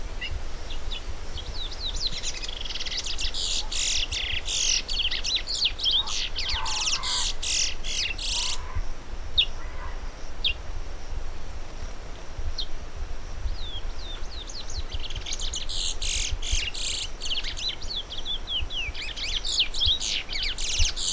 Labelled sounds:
Chestnut-bellied Seed Finch (Sporophila angolensis)
- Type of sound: call, song
- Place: Vitória do Xingu, Pará, Brazil
- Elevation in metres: 90
- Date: 2021-11-01 07:00